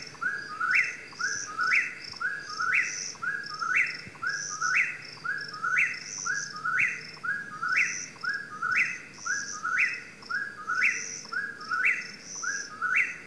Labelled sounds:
Eastern Whip-poor-will (Antrostomus vociferus)
- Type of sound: call
- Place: Wharton State Forest, Atsion, NJ, United States
- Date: 1996-07-02
- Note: long series of rhythmic four-part calls